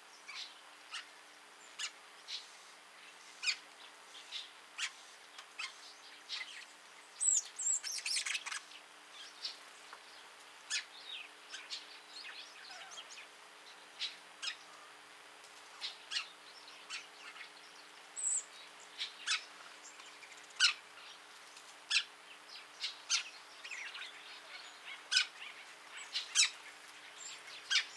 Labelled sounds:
Canyon Towhee (Melozone fusca)